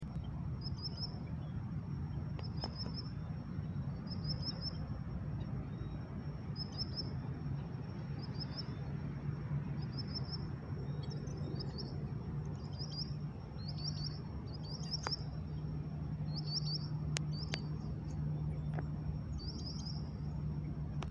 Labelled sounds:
Solitary Sandpiper (Tringa solitaria)
- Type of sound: alarm call, song
- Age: adult
- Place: Codazzi Park (near Turmero), Santiago Mariño, Aragua, Venezuela
- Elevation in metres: 480
- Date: 2020-10-22 09:30